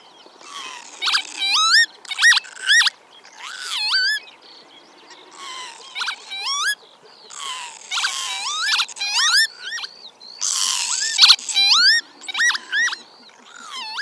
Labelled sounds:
Northern Lapwing (Vanellus vanellus)
- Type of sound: call, song
- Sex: male
- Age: adult
- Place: Sandemar, Sweden
- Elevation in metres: 10
- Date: 2021-04-08 08:00
- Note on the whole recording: Territorial display over breeding habitat